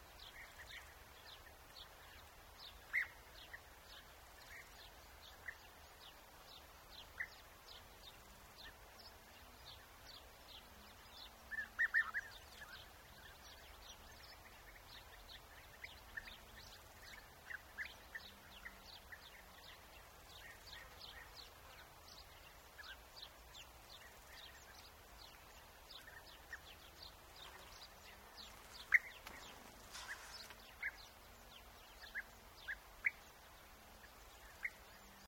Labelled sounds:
European Bee-eater (Merops apiaster)